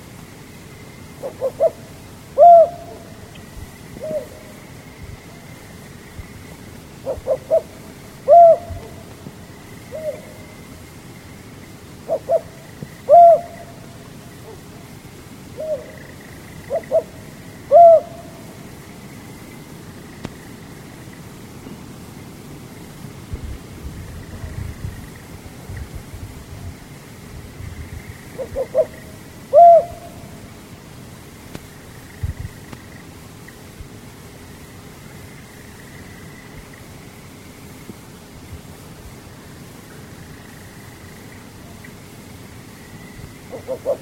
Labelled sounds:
Rufous-banded Owl (Strix albitarsis)
- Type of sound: song